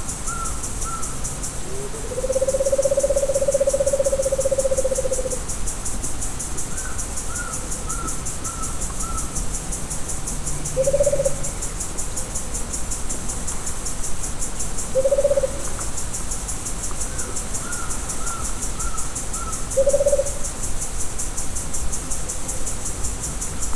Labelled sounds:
Rufous-capped Motmot (Baryphthengus ruficapillus)